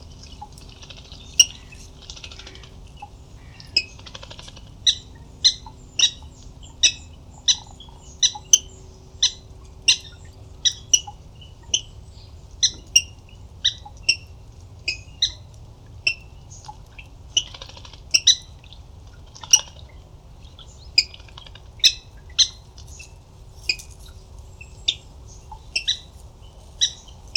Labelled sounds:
Water Rail (Rallus aquaticus)
- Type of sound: call